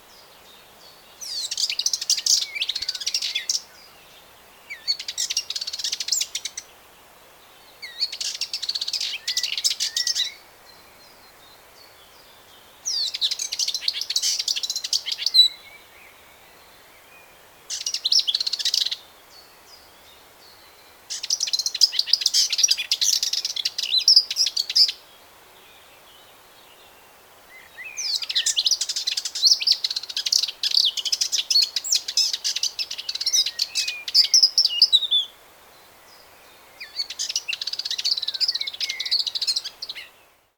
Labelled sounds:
Subalpine Warbler (Sylvia cantillans)
- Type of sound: song